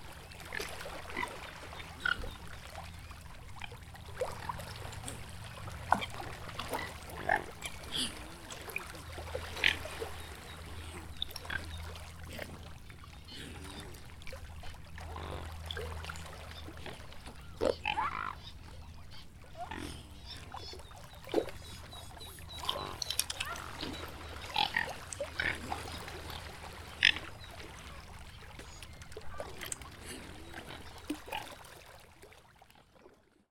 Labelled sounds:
Mute Swan (Cygnus olor)